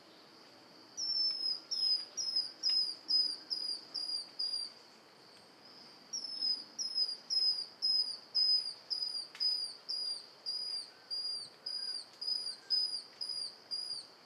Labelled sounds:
White-eyed Stipplethroat (Epinecrophylla leucophthalma)
- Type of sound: song